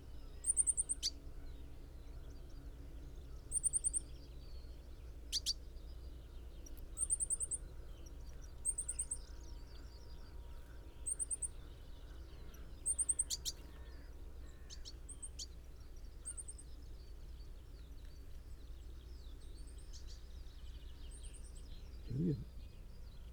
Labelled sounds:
Great Tit (Parus major)
- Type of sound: call